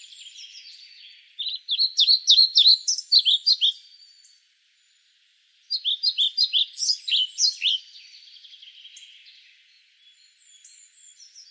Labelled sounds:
European Pied Flycatcher (Ficedula hypoleuca)
- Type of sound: song